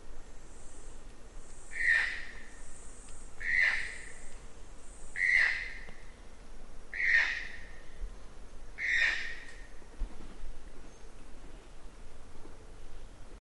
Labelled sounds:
Channel-billed Toucan (Ramphastos vitellinus)
- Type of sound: song